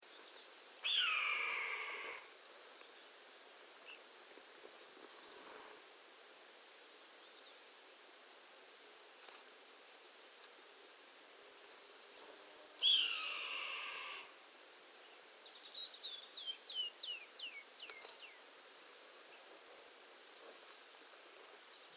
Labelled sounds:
Red-tailed Hawk (Buteo jamaicensis)
- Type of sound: call
- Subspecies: calurus
- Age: adult
- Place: Arroyo La Bocana, Ensenada, Baja California, Mexico
- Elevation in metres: 300
- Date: 2021-04-20 07:53
- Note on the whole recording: rufous-morph adult of local breeding population perched on top of a cardon; interval shortened at 0:26 (better)